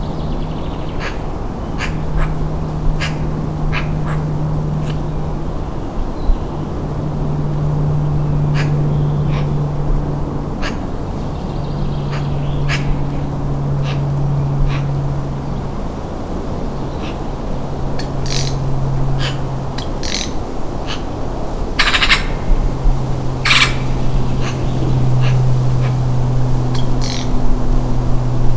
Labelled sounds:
Eurasian Magpie (Pica pica)
- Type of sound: call
- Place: East Hertfordshire District, Hertfordshire, England, United Kingdom
- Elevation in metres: 90
- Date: 2023-06-07 13:27